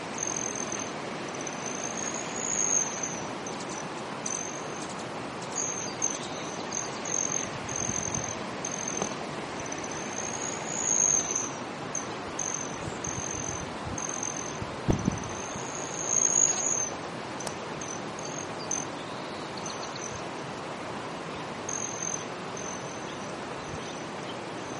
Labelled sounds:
Broad-tailed Hummingbird (Selasphorus platycercus)
- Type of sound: wing buzz, male display
- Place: San José del Rincón, Estado de México, Mexico
- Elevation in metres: 3200
- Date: 2012-08-29 09:49